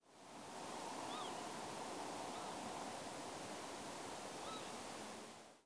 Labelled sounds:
Northern Lapwing (Vanellus vanellus)
- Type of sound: nocturnal flight call
- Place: Vielsalm, Luxembourg, Wallonie, Belgium
- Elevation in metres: 600
- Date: 2020-10-03 00:01
- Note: Editing: +15 db